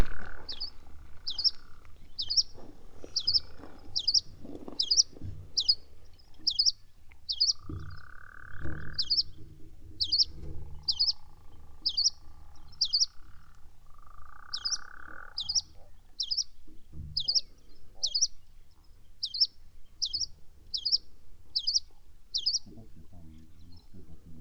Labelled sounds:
Hume's Leaf Warbler (Phylloscopus humei)
- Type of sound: call
- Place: Lamaiin Hiid, Saixan-Ovoo, Dundgovi, Mongolia
- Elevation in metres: 1300
- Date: 2023-05-29 05:11